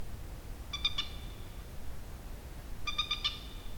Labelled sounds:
Common Moorhen (Gallinula chloropus)
- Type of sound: flight call, nocturnal flight call
- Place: Ambazac, Haute-Vienne, Nouvelle-Aquitaine, France
- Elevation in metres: 380
- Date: 2021-04-29 01:10